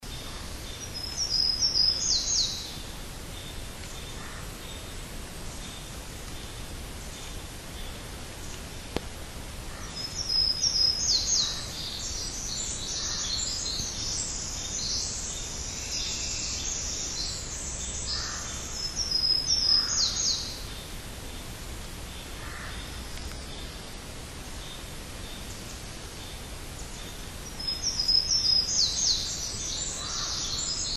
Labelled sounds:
Townsend's Warbler (Setophaga townsendi)
- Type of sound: song
- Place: East Sooke Park, Vancouver Island, British Columbia, Canada
- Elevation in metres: 100
- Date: 2011-05-06 07:00